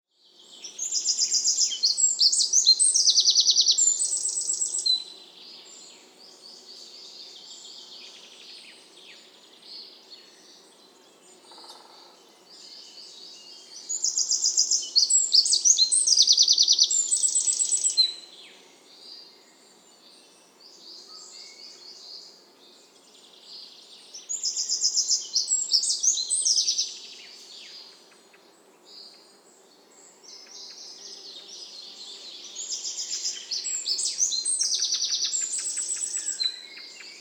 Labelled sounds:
Eurasian Wren (Troglodytes troglodytes)
- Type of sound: song
- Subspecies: hyrcanus
- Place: Naharkhoran, Gorgan, Golestan Province, Iran
- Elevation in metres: 750
- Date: 2022-04-27 08:55